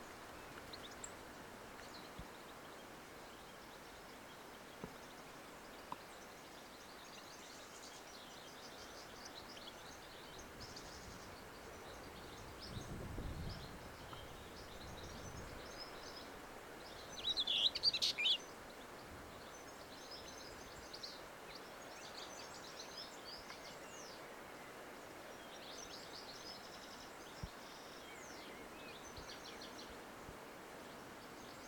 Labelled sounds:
Common Whitethroat (Curruca communis)
- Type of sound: song